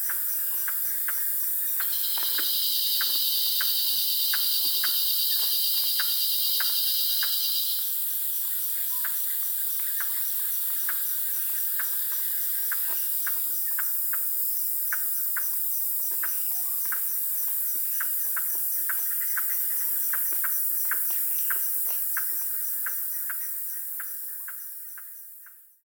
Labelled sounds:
Western Nicator (Nicator chloris)
- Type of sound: alarm call